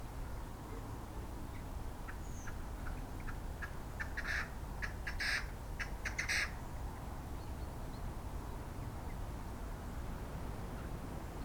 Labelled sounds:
Red-legged Partridge (Alectoris rufa)
- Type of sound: call
- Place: Ryedale District (near West Lutton), North Yorkshire, England, United Kingdom
- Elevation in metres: 100
- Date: 2016-12-09 08:31
- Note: Red-legged partridge territorial call ... not filtered ... open lavalier mics clipped to bush ... background noise ... time edited